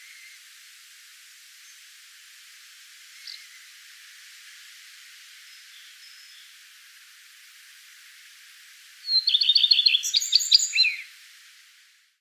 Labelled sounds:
Common Redstart (Phoenicurus phoenicurus)
- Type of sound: song